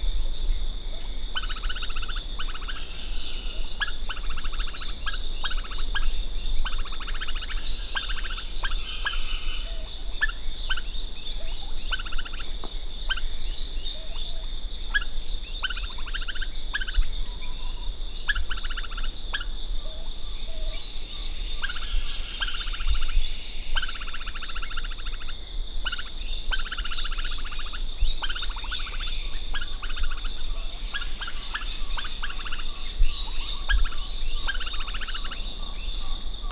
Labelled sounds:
Spot-winged Wood Quail (Odontophorus capueira)
- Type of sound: call